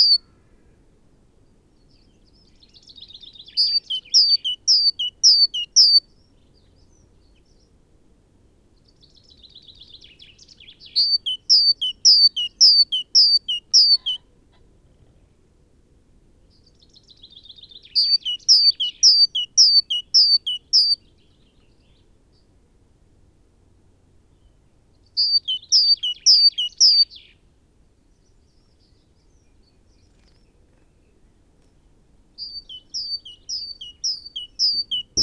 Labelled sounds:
Great Tit (Parus major)
- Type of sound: song